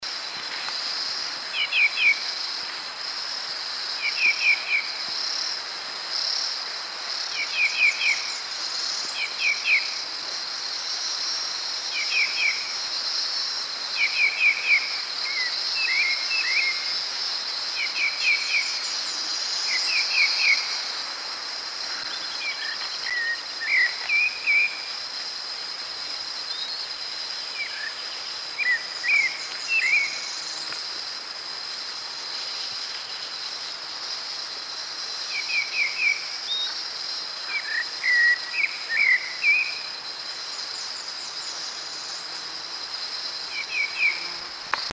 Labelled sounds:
Pale-breasted Thrush (Turdus leucomelas)
- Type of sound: call, song
- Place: Casca d'Anta, Parque Nacional da Serra da Canastra, Minas Gerais, Brazil
- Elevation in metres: 850
- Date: 1998-10-21 07:50
- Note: edge of gallery forest